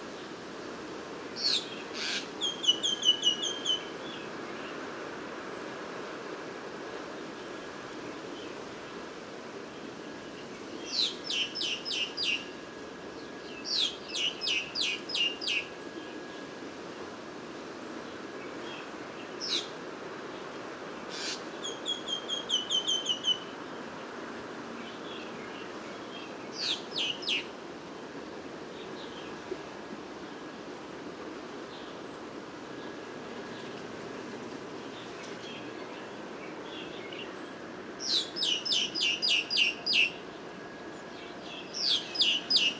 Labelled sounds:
Common Myna (Acridotheres tristis)
- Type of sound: song